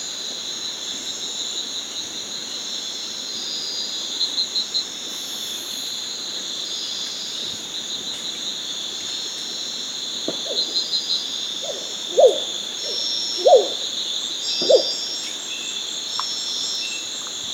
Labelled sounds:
Mottled Owl (Strix virgata)
- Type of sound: song